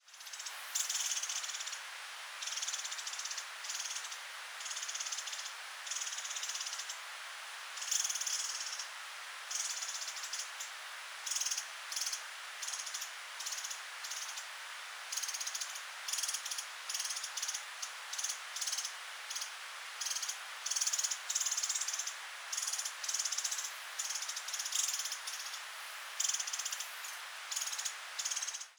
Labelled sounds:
Grey-bellied Tesia (Tesia cyaniventer)
- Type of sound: call
- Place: Baihualing, Gaoligong Shan, Yunnan, China
- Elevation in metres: 1700
- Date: 2017-12-26 15:00